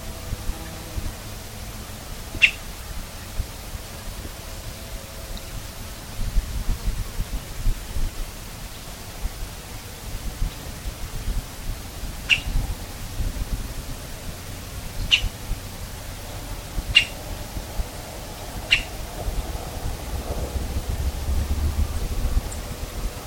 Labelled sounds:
Syrian Woodpecker (Dendrocopos syriacus)
- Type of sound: call